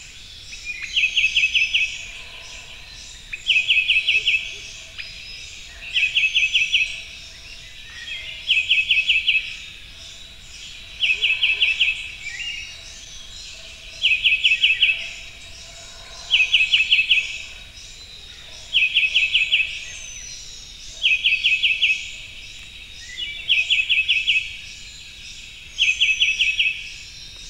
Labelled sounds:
Green Shrike-Vireo (Vireolanius pulchellus)
- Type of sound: song
- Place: Bonampak, Chiapas, Mexico
- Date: 2003-04-09 06:45
- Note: ID certainty 100%. (Archiv. tape 162 side B track 36 seq. A)